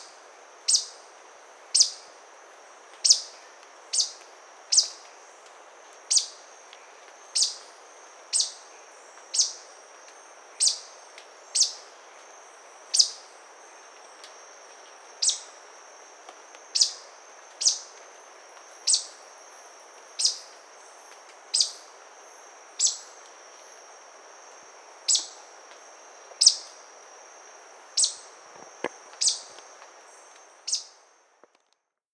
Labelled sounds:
Dusky Leaftosser (Sclerurus obscurior)
- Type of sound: call
- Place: Reserva Natural La Isla Escondida, Orito, Putumayo, Colombia
- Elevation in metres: 850
- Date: 2020-12-18 17:30